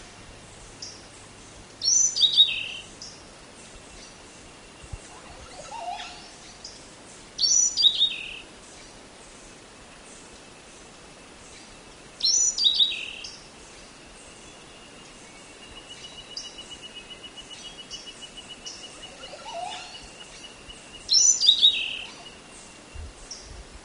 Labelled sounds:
Black-headed Nightingale-Thrush (Catharus mexicanus)
- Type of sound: song